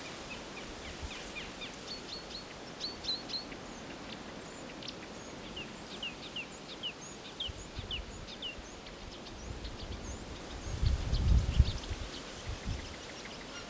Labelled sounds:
Marsh Warbler (Acrocephalus palustris)
- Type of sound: song